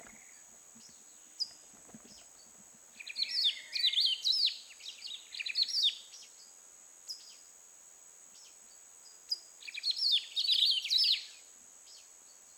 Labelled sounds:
Black-throated Saltator (Saltatricula atricollis)
- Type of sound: song
- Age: adult
- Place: Exaltacion, Yacuma, Departamento del Beni, Bolivia
- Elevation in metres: 150
- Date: 2022-04-21 07:50